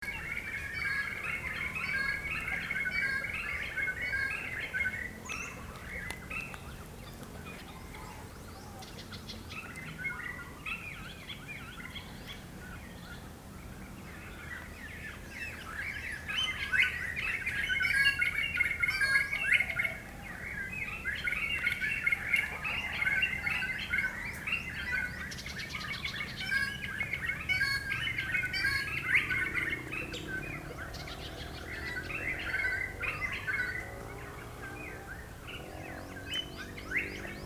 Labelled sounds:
Greater Racket-tailed Drongo (Dicrurus paradiseus)
- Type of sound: song
- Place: Tambon Hua Hin, Amphoe Hua Hin, Chang Wat Prachuap Khiri Khan, Thailand
- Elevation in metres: 40
- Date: 2016-02-03 10:00